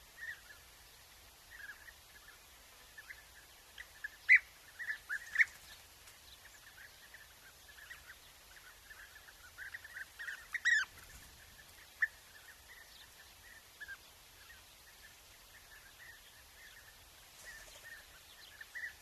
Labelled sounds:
European Bee-eater (Merops apiaster)